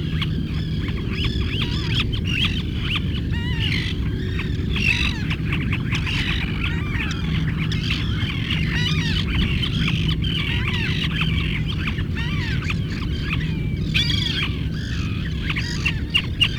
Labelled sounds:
Semipalmated Plover (Charadrius semipalmatus)
- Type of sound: call